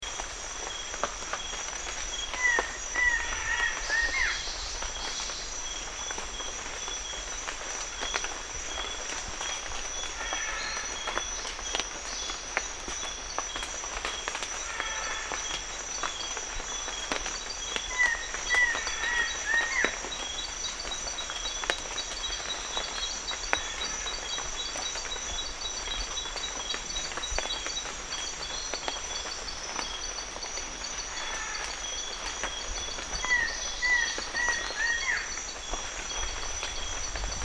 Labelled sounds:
Mouse-colored Antshrike (Thamnophilus murinus)
- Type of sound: song
- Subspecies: canipennis
- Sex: male
- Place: Mâncio Lima, State of Acre, Brazil
- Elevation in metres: 360
- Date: 2019-05-13 07:00